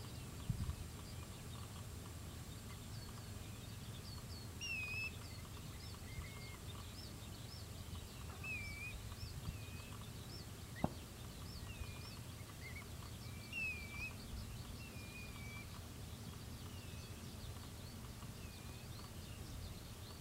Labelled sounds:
Black-faced Spoonbill (Platalea minor)
- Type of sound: call